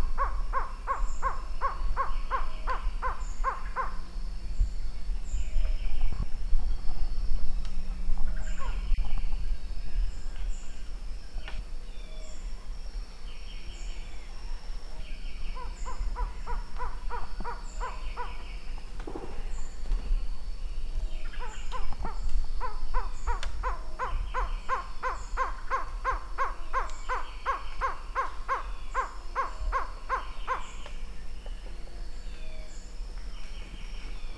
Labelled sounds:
Slaty-tailed Trogon (Trogon massena)
- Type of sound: song